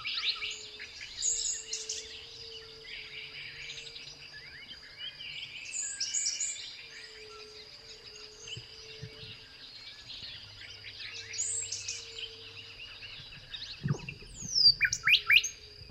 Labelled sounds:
Lesser Roadrunner (Geococcyx velox)
- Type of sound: call